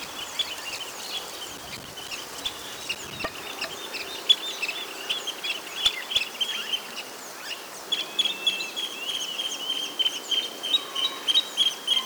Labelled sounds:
Pearl Kite (Gampsonyx swainsonii)
- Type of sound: call, flight call, song
- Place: Campo Mourão, estado do Paraná., Brazil
- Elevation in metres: 500
- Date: 2014-09-05 18:00